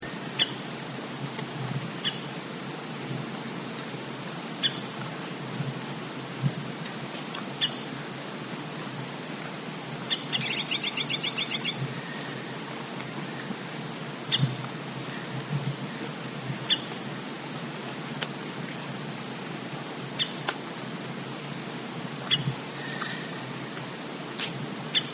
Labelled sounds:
Grass-green Tanager (Chlorornis riefferii)
- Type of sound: call, song, calls. song phrase
- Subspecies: bolivianus
- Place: Bolivia Old rd Cochabamba - V. Tunari, Camp 2; Carrasco NP, Cochabamba 2000 -, Bolivia
- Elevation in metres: 2500
- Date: 1996-12-07 6:46